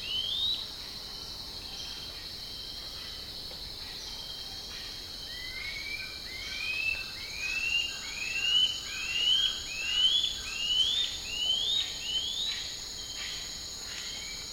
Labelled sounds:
Common Scale-backed Antbird (Willisornis poecilinotus)